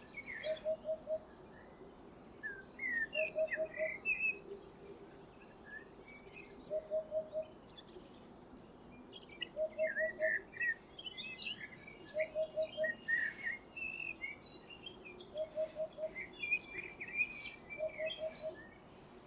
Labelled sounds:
Eurasian Hoopoe (Upupa epops)
- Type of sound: song